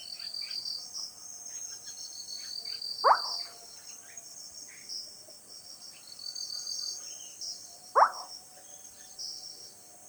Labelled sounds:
Indian Scops Owl (Otus bakkamoena)
- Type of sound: call